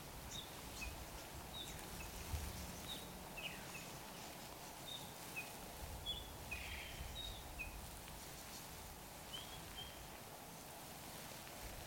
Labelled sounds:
Spotted Pardalote (Pardalotus punctatus)
- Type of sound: call